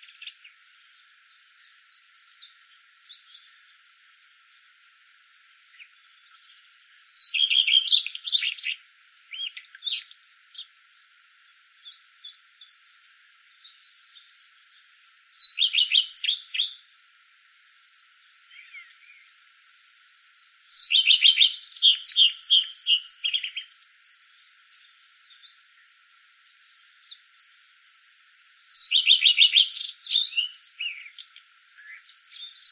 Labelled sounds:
Common Redstart (Phoenicurus phoenicurus)